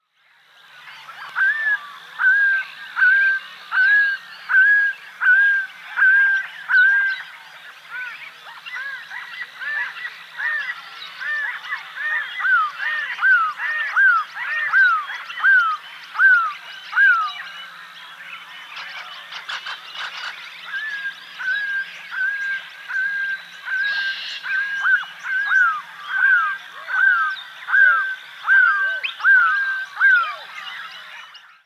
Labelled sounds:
Grey-crowned Babbler (Pomatostomus temporalis)
- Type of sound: call, song
- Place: Nyngan, New South Wales, Australia
- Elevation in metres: 180
- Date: 2015-10-12 10:00